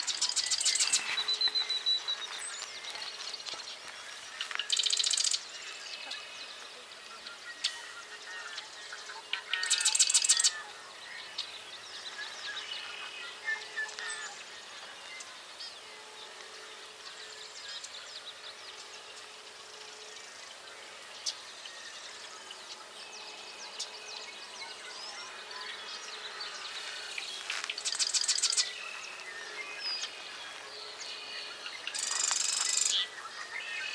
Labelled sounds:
Marsh Wren (Cistothorus palustris)
- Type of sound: call, song
- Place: Lower Latham, Weld County, Colorado, United States
- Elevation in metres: 1400
- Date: 2018-06-06 21:10